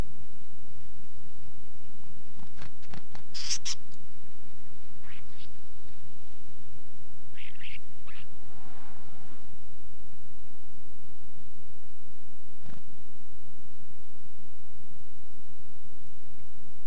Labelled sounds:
Common Starling (Sturnus vulgaris)
- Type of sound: alarm/agitation calls
- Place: Carne, Wexford, County Wexford, Ireland
- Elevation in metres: 0
- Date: 2022-12-07 02:00